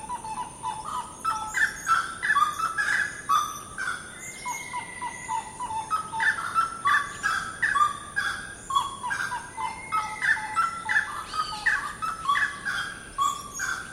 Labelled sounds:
Grey-cowled Wood Rail (Aramides cajaneus)
- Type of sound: call